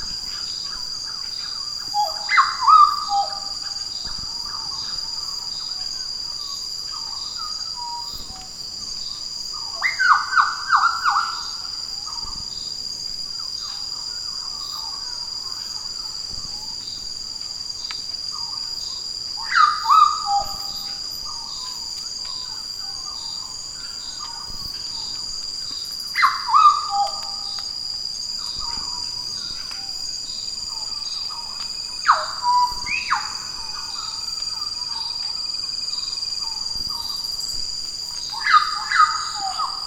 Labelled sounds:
Hooded Butcherbird (Cracticus cassicus)
- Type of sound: call